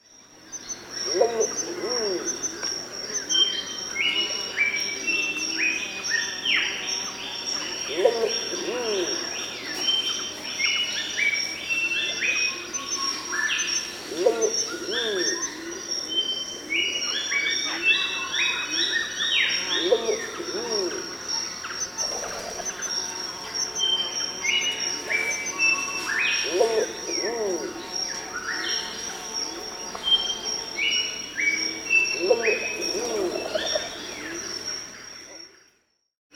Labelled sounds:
Wompoo Fruit Dove (Ptilinopus magnificus)
- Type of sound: song
- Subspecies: keri
- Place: Daintree National Park (near Kimberley), Queensland, Australia
- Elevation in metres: 160
- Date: 2013-11-02 08:00